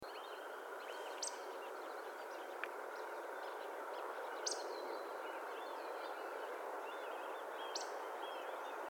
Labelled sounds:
Eurasian Woodcock (Scolopax rusticola)
- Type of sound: song
- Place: Dune reserve near Castricum, Noord-Holland, Netherlands
- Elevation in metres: 10
- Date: 2008-04-15 22:18
- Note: Bird seen in flight, high-pass filtered below 300Hz, cutting away at least part of the omni-present Epidalea calamita, Natterjack Toad